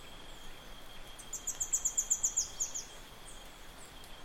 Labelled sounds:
Rufous-headed Tanager (Hemithraupis ruficapilla)
- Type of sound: song
- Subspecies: ruficapilla
- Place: Rio Bonito de Baixo - Nova Friburgo - RJ, Brazil
- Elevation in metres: 850
- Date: 2017-03-12 06:30